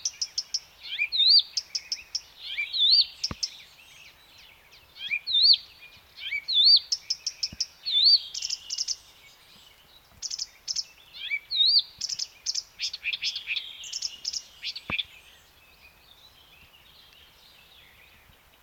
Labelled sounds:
Blyth's Reed Warbler (Acrocephalus dumetorum)
- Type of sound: song